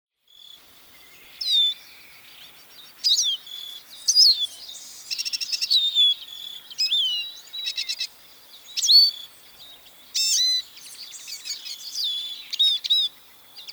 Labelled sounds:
Lesser Goldfinch (Spinus psaltria)
- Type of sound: call, flight call, song
- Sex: male
- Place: Bird and Butterfly Garden, Tijuana River Valley Regional Park, San Diego Co, California, United States
- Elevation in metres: 10
- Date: 2020-04-21 07:37
- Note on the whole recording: flew away at end of recording